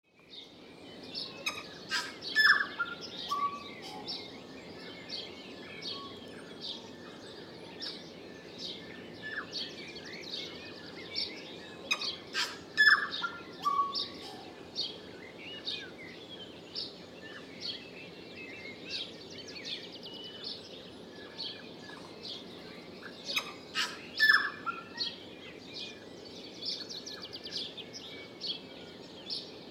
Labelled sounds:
Tui (Prosthemadera novaeseelandiae)
- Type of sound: song
- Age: adult
- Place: Waikanae, Kapiti Coast District, Wellington, New Zealand
- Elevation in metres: 10
- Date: 2014-11-22 10:00
- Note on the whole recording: Tui. Recorded on the Kapiti Coast, dialect common for this area